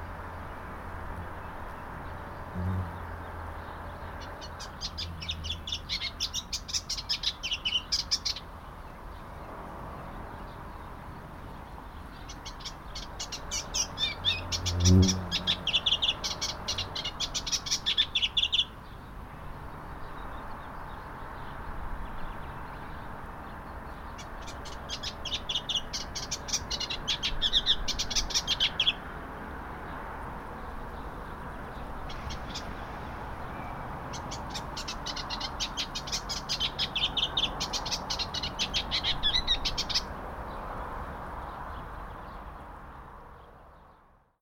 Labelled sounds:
Eastern Olivaceous Warbler (Iduna pallida)
- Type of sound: song